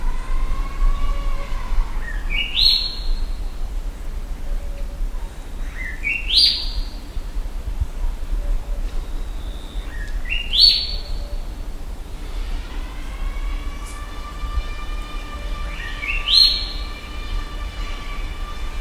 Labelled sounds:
Limestone Wren-Babbler (Napothera crispifrons)
- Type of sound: call, song
- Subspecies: calcicola
- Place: Tambon Tha Tum, Amphoe Kaeng Khoi, Chang Wat Saraburi, Thailand
- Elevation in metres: 60
- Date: 2015-03-14 15:30